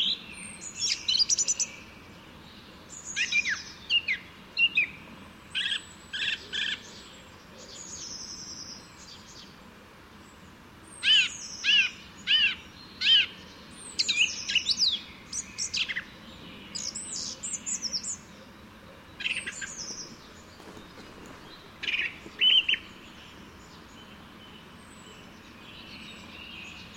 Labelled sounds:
Song Thrush (Turdus philomelos)
- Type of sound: song